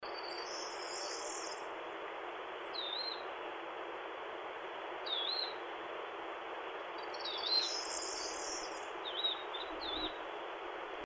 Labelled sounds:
Crested Lark (Galerida cristata)
- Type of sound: call
- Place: universidad pablo olavide, sevilla, andalucía, Spain
- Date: 2015-04-08